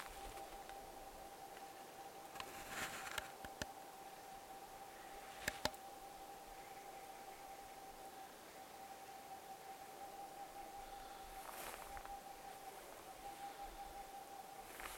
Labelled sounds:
Boreal Owl (Aegolius funereus)
- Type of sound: song
- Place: Saint-Jean-Saint-Nicolas, Hautes-Alpes, Provence-Alpes-Côte d'Azur, France
- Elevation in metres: 1700
- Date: 2020-03-21 18:30